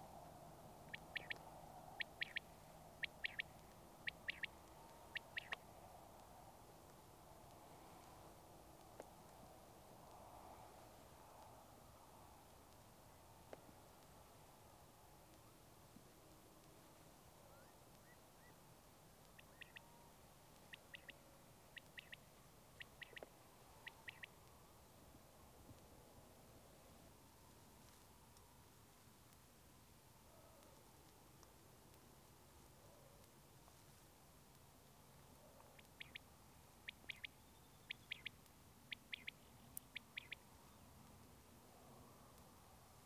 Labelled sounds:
Common Quail (Coturnix coturnix)
- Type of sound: song